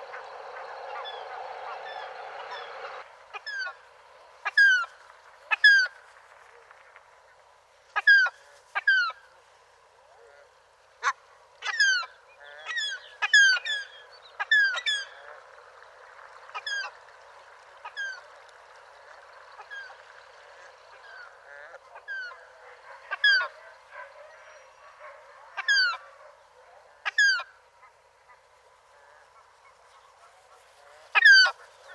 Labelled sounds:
Glaucous Gull (Larus hyperboreus)
- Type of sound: flight call